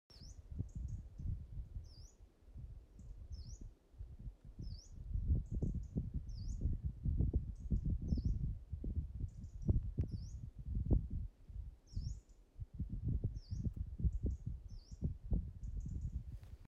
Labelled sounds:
Yellow-browed Warbler (Phylloscopus inornatus)
- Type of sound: call
- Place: Great Britain, Highland Council, Scotland, United Kingdom
- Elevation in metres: 40
- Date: 2020-09-27 10:50